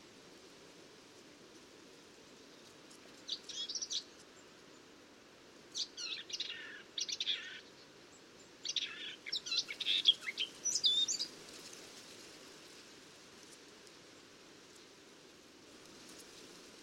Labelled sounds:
Eurasian Blackcap (Sylvia atricapilla)
- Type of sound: song